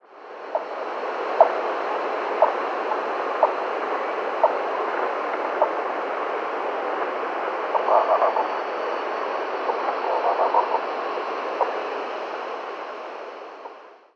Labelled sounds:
Green-billed Malkoha (Phaenicophaeus tristis)
- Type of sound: call
- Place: Huay Laeng Royal Project, Wiang Kaen District, Chiang Rai, Thailand
- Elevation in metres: 1150
- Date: 2023-05-21 13:33